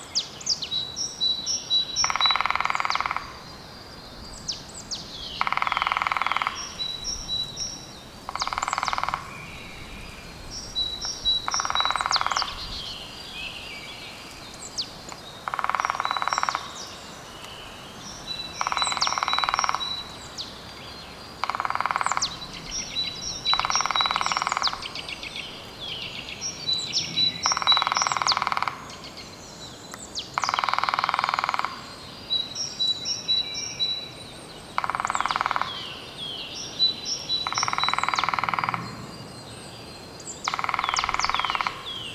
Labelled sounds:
Lesser Spotted Woodpecker (Dryobates minor)
- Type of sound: drumming